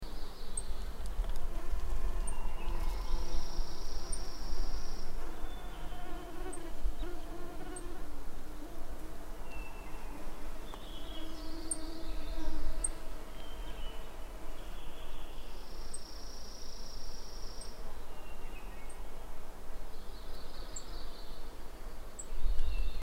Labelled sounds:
Lincoln's Sparrow (Melospiza lincolnii)
- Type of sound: call
- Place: Dunton Rd area, San Juan National Forest, Dolores County, Colorado, United States
- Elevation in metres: 3100
- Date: 2016-06-29 08:00
- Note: Light call notes from bird moving through low shrubs in spruce-fir forest near roadside